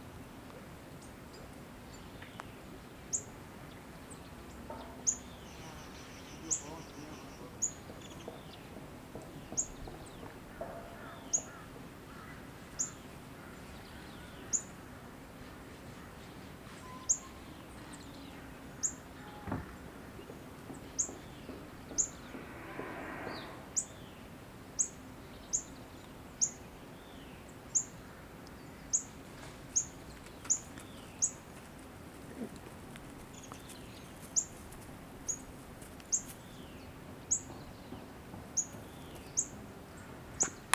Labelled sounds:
Ashy-throated Warbler (Phylloscopus maculipennis)